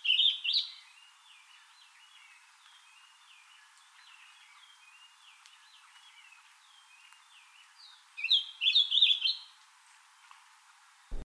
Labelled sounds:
Blue Bunting (Cyanocompsa parellina)
- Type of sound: song